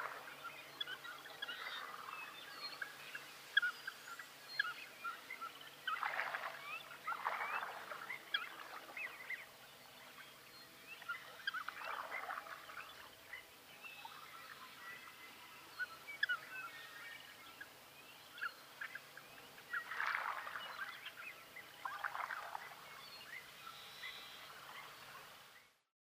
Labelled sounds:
Black-necked Grebe (Podiceps nigricollis)
- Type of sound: call